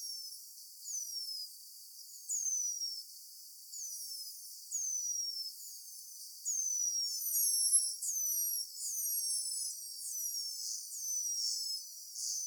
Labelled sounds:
Eurasian Penduline Tit (Remiz pendulinus)
- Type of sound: call